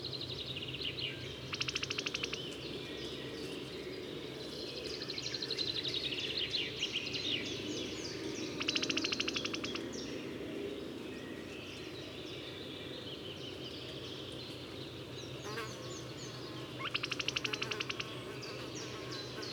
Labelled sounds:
Hazel Grouse (Tetrastes bonasia)
- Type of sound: alarm call
- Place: Valles pagasts, Latvia
- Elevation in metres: 40
- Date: 2006-06-17 07:04